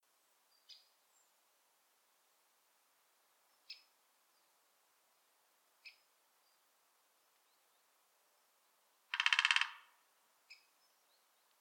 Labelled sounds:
Great Spotted Woodpecker (Dendrocopos major)
- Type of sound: call, drumming
- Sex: male
- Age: adult
- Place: Saint-André-les-Vergers, Aube, Grand Est, France
- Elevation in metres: 110
- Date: 2020-01-25 09:00